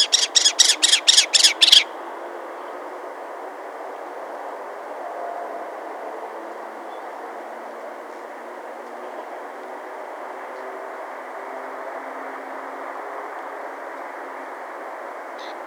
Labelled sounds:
Great Spotted Cuckoo (Clamator glandarius)
- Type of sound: call